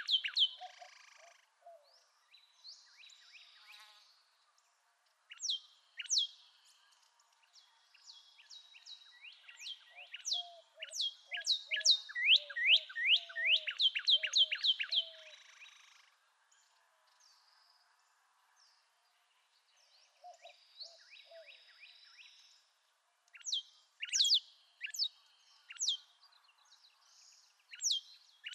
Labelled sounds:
Northern Cardinal (Cardinalis cardinalis)
- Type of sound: song